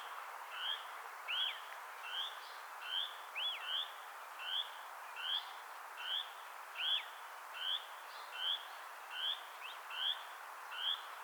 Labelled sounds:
Dusky Tapaculo (Scytalopus fuscus)
- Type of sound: song